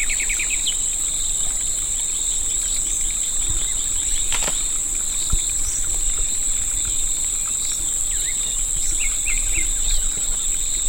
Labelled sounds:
Black-striped Sparrow (Arremonops conirostris)
- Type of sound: song